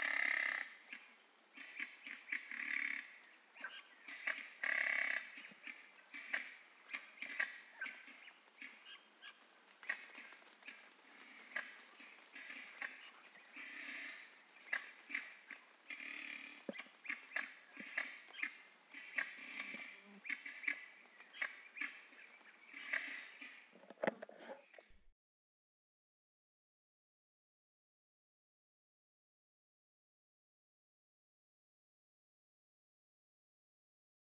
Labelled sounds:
Crested Guineafowl (Guttera pucherani)
- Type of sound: call